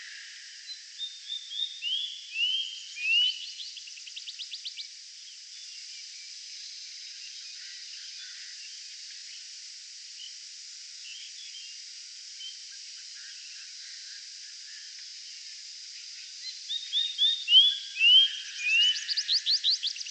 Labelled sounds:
Indochinese Cuckooshrike (Lalage polioptera)
- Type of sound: song
- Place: Tmat Boey, Preah Vihear Province, Cambodia
- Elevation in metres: 70
- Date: 2015-03-04 15:00